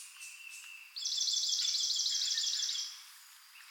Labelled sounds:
Chipping Sparrow (Spizella passerina)
- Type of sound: song
- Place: Great SWamp NWR, Morris County, New Jersey, United States
- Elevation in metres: 70
- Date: 2022-06-03 08:00